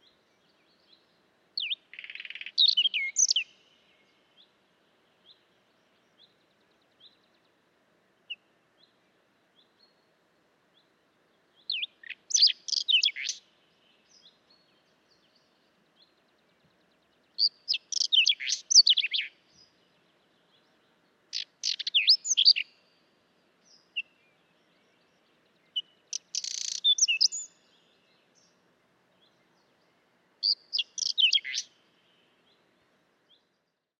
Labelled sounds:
Whinchat (Saxicola rubetra)
- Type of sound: song